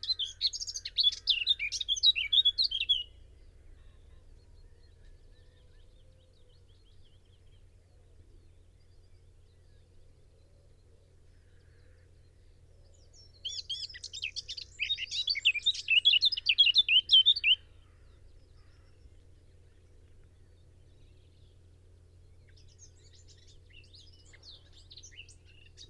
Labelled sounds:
Eurasian Blackcap (Sylvia atricapilla)
- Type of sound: song